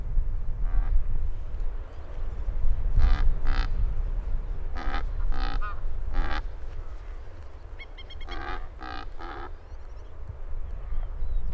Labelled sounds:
Cape Barren Goose (Cereopsis novaehollandiae)
- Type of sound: call
- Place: Loccota, Flinders Council, Tasmania, Australia
- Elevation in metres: 20
- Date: 2023-08-26 16:30